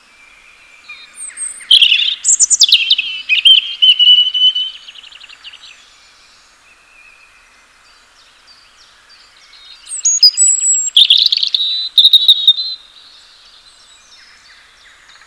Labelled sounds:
European Robin (Erithacus rubecula)
- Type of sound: song